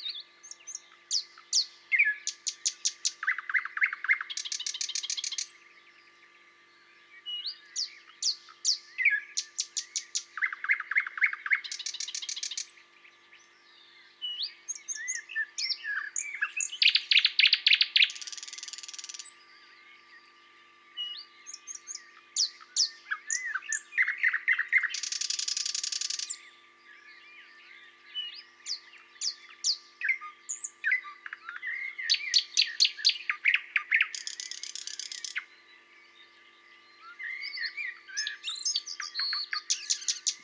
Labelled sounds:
Thrush Nightingale (Luscinia luscinia)